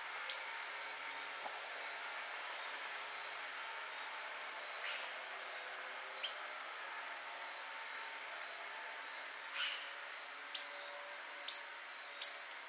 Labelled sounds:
Yellow-olive Flatbill (Tolmomyias sulphurescens)
- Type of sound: song